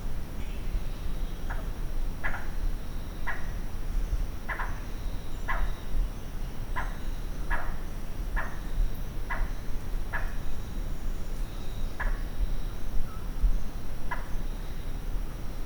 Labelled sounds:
Blue-bearded Bee-eater (Nyctyornis athertoni)
- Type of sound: call
- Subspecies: athertoni
- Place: Mae Surin Waterfall NP, Mae Hong Son, Thailand
- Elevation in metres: 550
- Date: 2018-11-21 09:47
- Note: Seen before recording, but not when recording started. Normalized to -12db, up from -32db